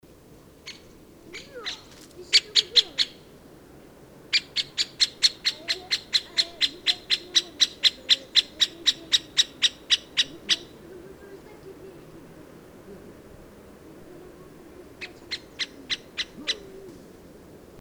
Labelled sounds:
Middle Spotted Woodpecker (Dendrocoptes medius)
- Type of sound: call
- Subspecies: medius
- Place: Warszawa (near Warsaw), Warszawa, Masovian Voivodeship, Poland
- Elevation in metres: 100
- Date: 2013-03-02 15:48
- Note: To 2s in the flight